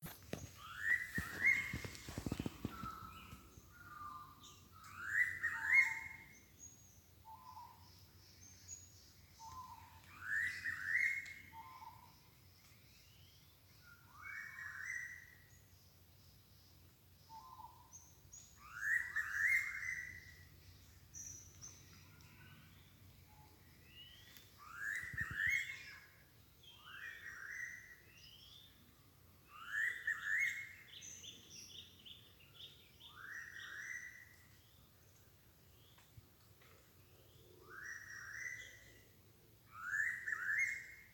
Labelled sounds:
Noisy Pitta (Pitta versicolor)
- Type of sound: call
- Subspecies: intermedia
- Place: Black Mountain Road, Kuranda, Australia
- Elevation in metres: 340
- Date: 2019-12-29 07:31